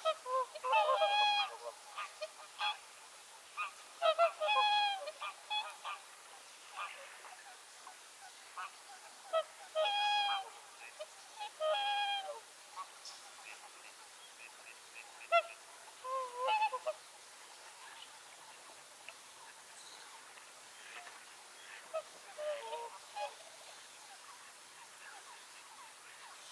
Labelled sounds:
Whooper Swan (Cygnus cygnus)